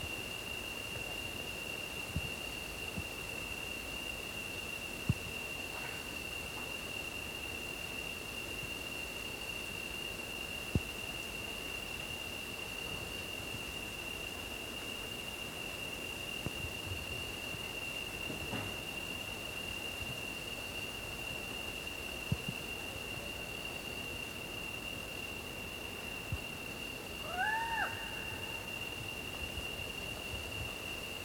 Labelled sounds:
Black-banded Owl (Strix huhula)
- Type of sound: call